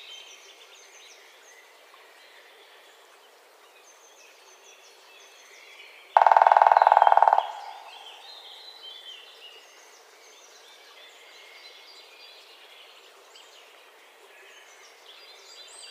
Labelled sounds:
Grey-headed Woodpecker (Picus canus)